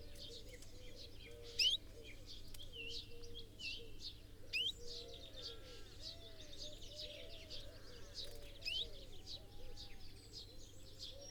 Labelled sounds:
Common Chiffchaff (Phylloscopus collybita)
- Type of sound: call